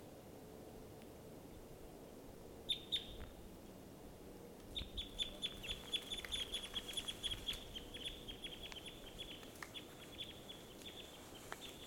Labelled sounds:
Parrot Crossbill (Loxia pytyopsittacus)
- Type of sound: call
- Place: Kallvik, Helsinki, Uusimaa, Finland
- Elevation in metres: 0
- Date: 2018-10-29 09:58